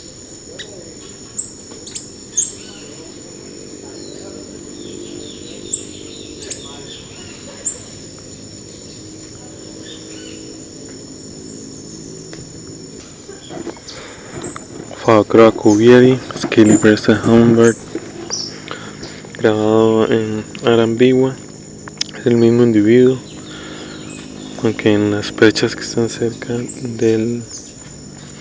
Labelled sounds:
Scaly-breasted Hummingbird (Phaeochroa cuvierii)
- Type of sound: song